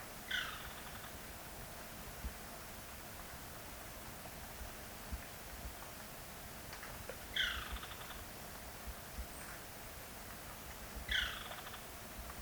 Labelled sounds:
Masked Trogon (Trogon personatus)
- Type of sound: call